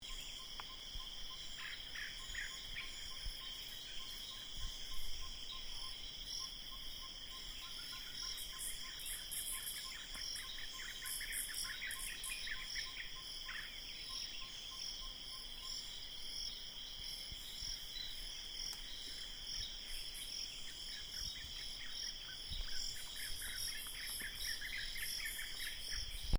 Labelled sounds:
Yellow-whiskered Greenbul (Eurillas latirostris)
- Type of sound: song
- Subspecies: latirostris
- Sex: male
- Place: Gran Caldera de Luba (Acampamento Norte y Senderos), Equatorial Guinea
- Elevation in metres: 1100
- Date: 2016-01-26 15:30
- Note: Bird singing quietly from lower canopy in montane forest. eBird checklist